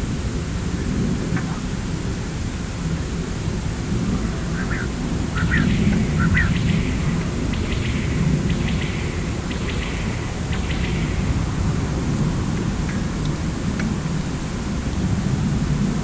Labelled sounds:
Common Quail (Coturnix coturnix)
- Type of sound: song